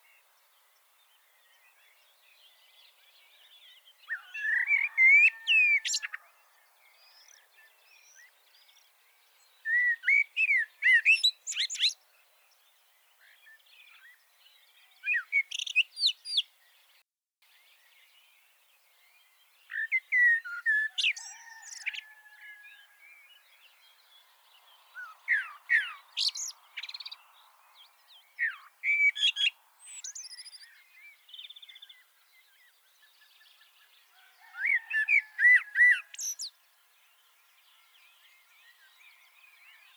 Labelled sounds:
Common Blackbird (Turdus merula)
- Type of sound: song